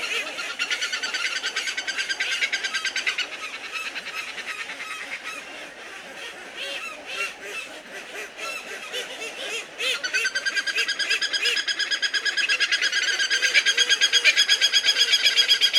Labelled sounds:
Westland Petrel (Procellaria westlandica)